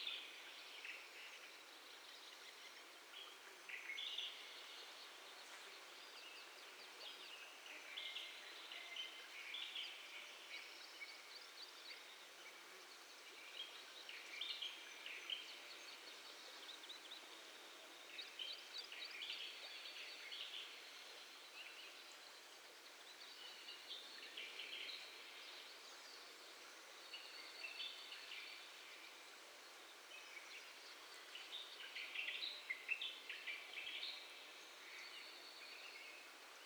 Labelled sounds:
Gray's Grasshopper Warbler (Helopsaltes fasciolatus)
- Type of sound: song